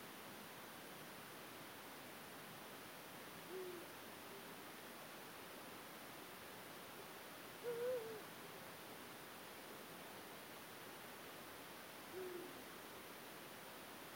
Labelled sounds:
Eurasian Eagle-Owl (Bubo bubo)
- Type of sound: song